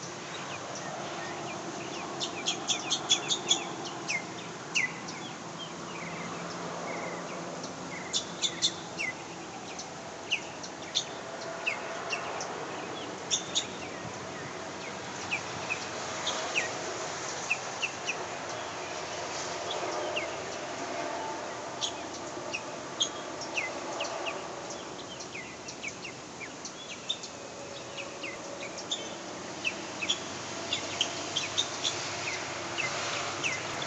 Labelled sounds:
Cuban Blackbird (Ptiloxena atroviolacea)
- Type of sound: song